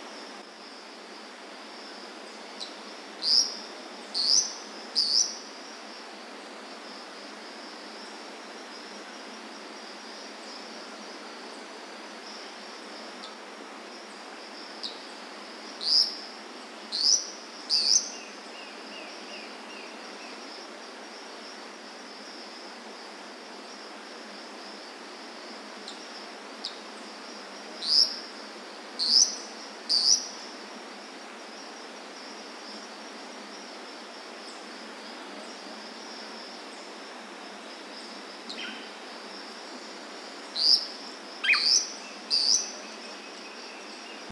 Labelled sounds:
Yellow-olive Flatbill (Tolmomyias sulphurescens)
- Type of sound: song